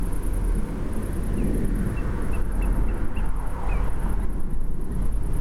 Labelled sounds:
Eurasian Dotterel (Charadrius morinellus)
- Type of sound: nocturnal flight call
- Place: Fléron, Liège, Wallonie, Belgium
- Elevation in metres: 200
- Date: 2022-09-02 00:17